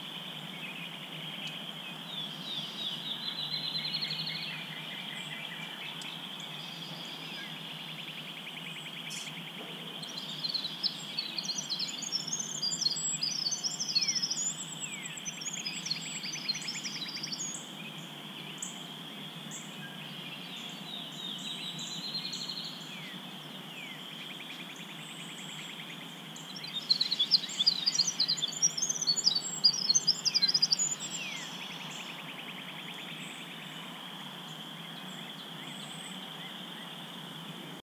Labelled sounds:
Winter Wren (Troglodytes hiemalis)
- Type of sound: song
- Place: Elsen's Hill, DuPage County, Illinois, United States
- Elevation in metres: 240
- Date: 2017-04-04 09:10
- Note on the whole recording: Song from a male chasing around a presumed female. Quiet "smack" calls and strange "scold"-like calls (e.g., 0:30) given from the ground, in between chasing each other around